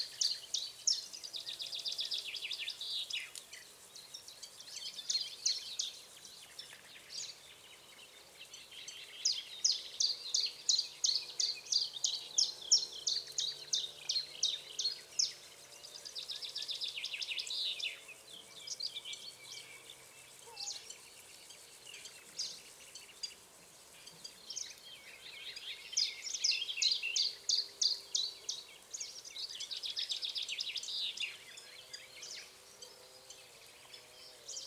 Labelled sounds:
Common Chiffchaff (Phylloscopus collybita)
- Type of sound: song